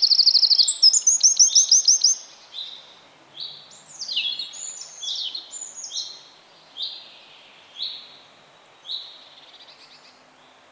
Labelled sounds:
Eurasian Wren (Troglodytes troglodytes)
- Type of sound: song